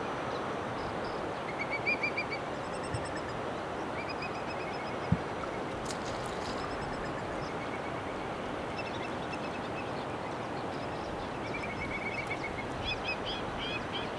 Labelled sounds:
Eurasian Whimbrel (Numenius phaeopus)